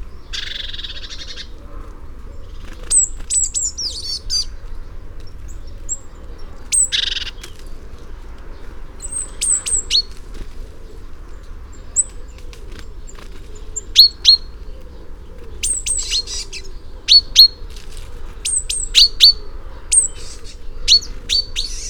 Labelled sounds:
Coal Tit (Periparus ater)
- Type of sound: call